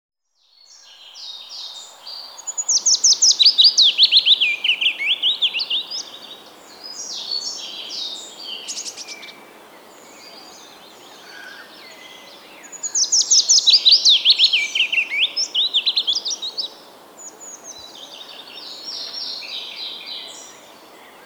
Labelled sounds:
Willow Warbler (Phylloscopus trochilus)
- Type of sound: song
- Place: Kaitamäki, Espoo, Uusimaa, Finland
- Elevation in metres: 20
- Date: 2014-06-01 05:30